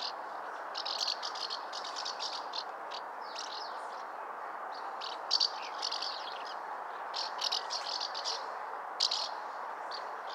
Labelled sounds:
Common House Martin (Delichon urbicum)
- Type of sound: flight call